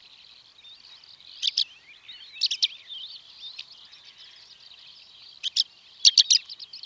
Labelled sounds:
Greater Short-toed Lark (Calandrella brachydactyla)
- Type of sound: flight call
- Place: Campo de Belchite (near Codo), Zaragoza, Aragon, Spain
- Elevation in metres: 260
- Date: 2022-05-18 06:00